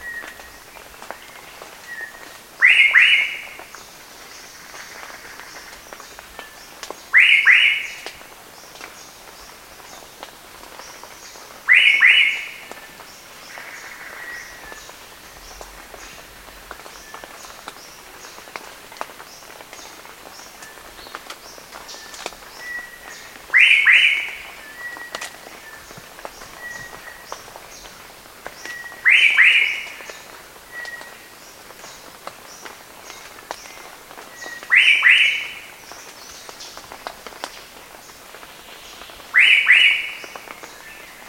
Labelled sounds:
Fülleborn's Boubou (Laniarius fuelleborni)
- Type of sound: call